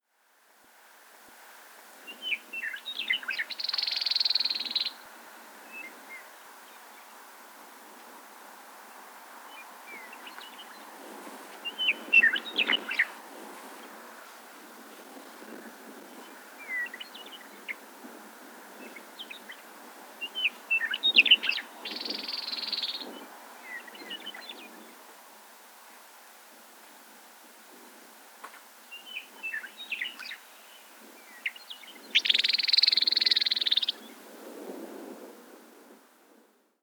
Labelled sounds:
Western Meadowlark (Sturnella neglecta)
- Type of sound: call, song
- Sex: female, male
- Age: adult
- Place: San Luis Obispo, San Luis Obispo County, California, United States
- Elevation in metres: 40
- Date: 2021-03-05 16:29
- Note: According to Peterson's, the rattle is "often givern by female halfways through her mate's Song. Rare from adult males." (iXY Röde cardioid stereo mic, iphone 5s, Röde Rec app)